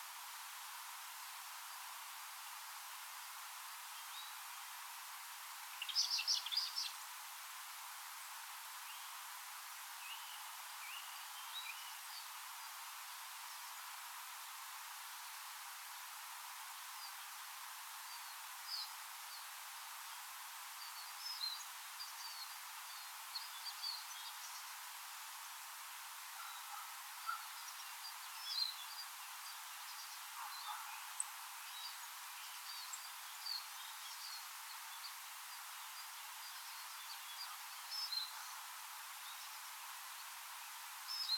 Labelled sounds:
Eurasian Siskin (Spinus spinus)